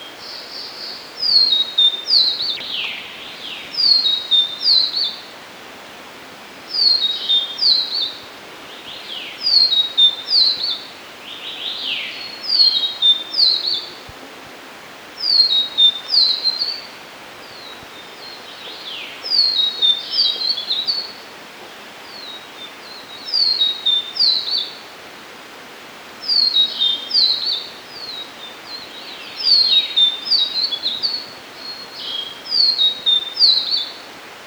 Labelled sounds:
Taiwan Vivid Niltava (Niltava vivida)
- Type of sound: song
- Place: 溪頭自然教育園區賞鳥步道, Nantou County, Taiwan
- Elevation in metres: 1200
- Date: 1984-07-11 11:20